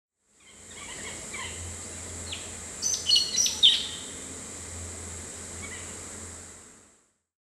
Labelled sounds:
Metallic Starling (Aplonis metallica)
- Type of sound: song
- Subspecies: metallica
- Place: Russell River NP, Queensland, Australia
- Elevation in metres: 10
- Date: 2020-01-21 08:00